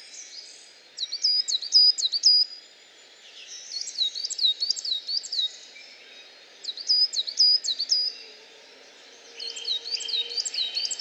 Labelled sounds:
Coal Tit (Periparus ater)